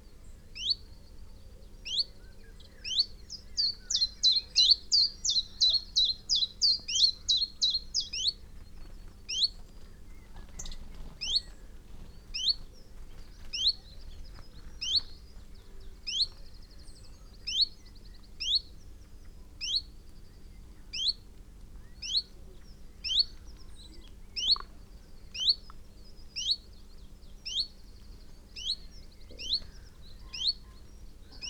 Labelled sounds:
Common Chiffchaff (Phylloscopus collybita)